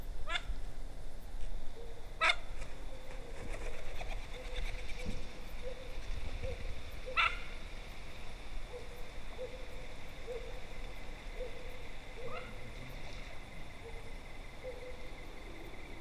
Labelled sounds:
Mandarin Duck (Aix galericulata)
- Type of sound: flight call
- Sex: female
- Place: Gayvoron, Spassky District, Primorskiy kray, Russian Federation
- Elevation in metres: 90
- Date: 2019-09-16 19:50